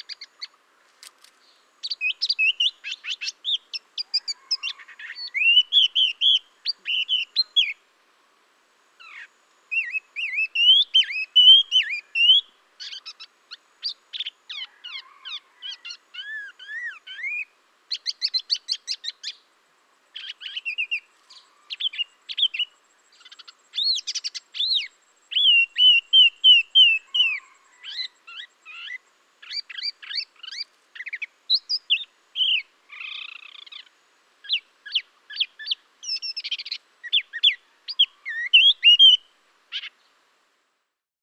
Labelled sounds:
Spot-throated Babbler (Pellorneum albiventre)
- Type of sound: song
- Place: Eagle Nest, Sessni area and lower, Arrunachal Pradesh, India
- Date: 2018-04-02 14:00